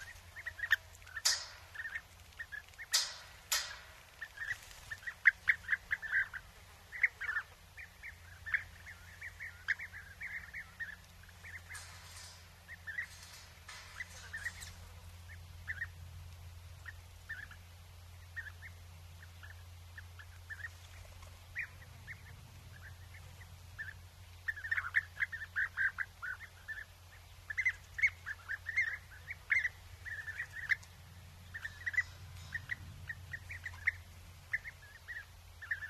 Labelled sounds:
European Bee-eater (Merops apiaster)